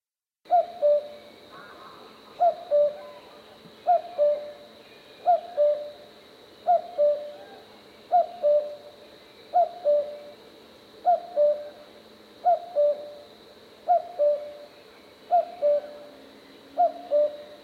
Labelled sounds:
Common Cuckoo (Cuculus canorus)
- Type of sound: song
- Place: Stawy Milickie (Milicz ponds), Milicz, Silesia, Poland
- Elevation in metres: 110
- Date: 2008-06-20 21:26